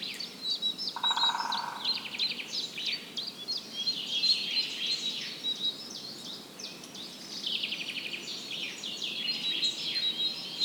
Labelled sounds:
Great Spotted Woodpecker (Dendrocopos major)
- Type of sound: drumming